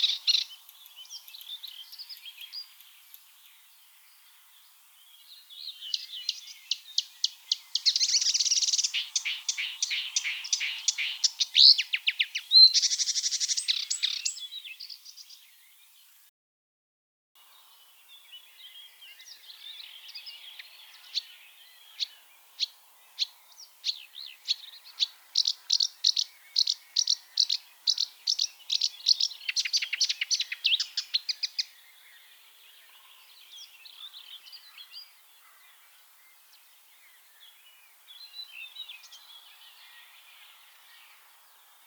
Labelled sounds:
Marsh Warbler (Acrocephalus palustris)